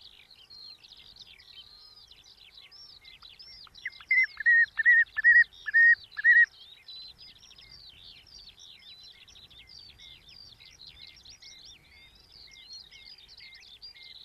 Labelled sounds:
Common Redshank (Tringa totanus)